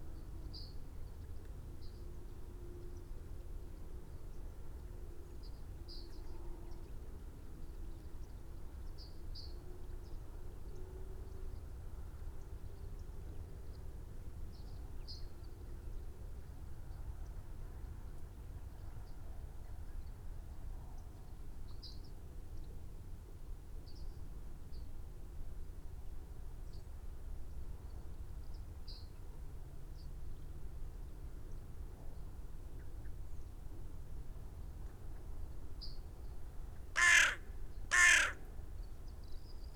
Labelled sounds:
Carrion Crow (Corvus corone)